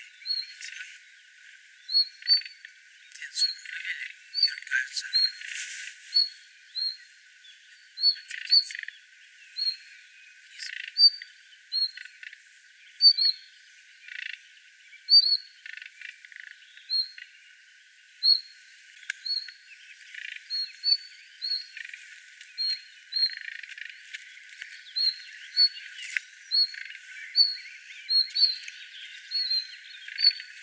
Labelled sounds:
Thrush Nightingale (Luscinia luscinia)
- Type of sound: alarm call